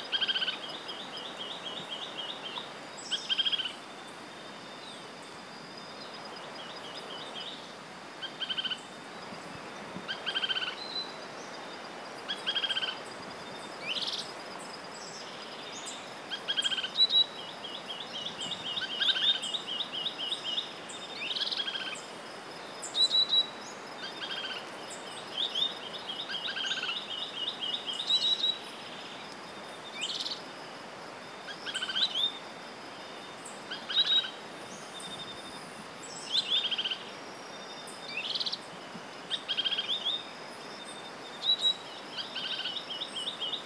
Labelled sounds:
Dark-breasted Spinetail (Synallaxis albigularis)
- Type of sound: song